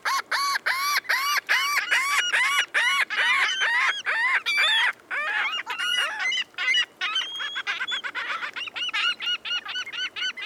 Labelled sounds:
Laughing Gull (Leucophaeus atricilla)
- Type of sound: call